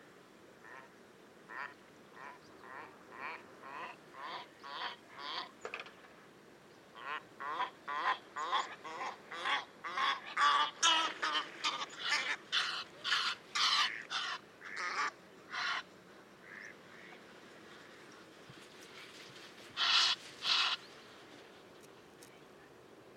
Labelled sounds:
Egyptian Goose (Alopochen aegyptiaca)
- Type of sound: call